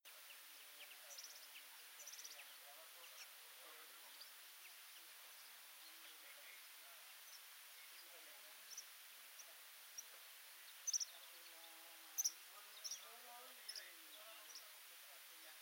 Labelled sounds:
European Serin (Serinus serinus)
- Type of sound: call
- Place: Monfragüe (near Serradilla), Cáceres, Extremadura, Spain
- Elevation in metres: 300
- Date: 2019-01-16 10:43